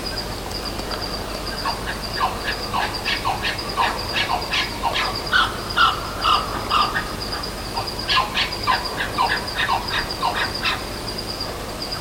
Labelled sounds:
Blue-winged Kookaburra (Dacelo leachii)
- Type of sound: dawn song, duet
- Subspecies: leachii
- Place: Lockhart River Airport (near Lockhart), Cook Shire, Queensland, Australia
- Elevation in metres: 30
- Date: 2022-12-16 05:00
- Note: Dawn song, several birds responding